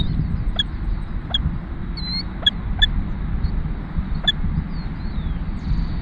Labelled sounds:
Killdeer (Charadrius vociferus)
- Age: adult
- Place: Ecoparque Sabana, Colombia
- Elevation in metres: 2600
- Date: 2020-05-08 10:00